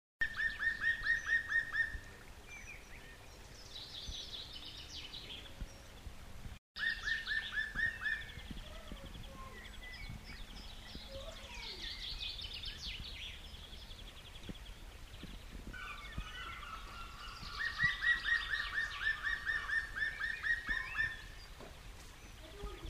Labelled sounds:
European Green Woodpecker (Picus viridis)
- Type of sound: song
- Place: Lokkevika, Sarpsborg, Ostfold, Norway
- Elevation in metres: 10
- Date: 2003-04-15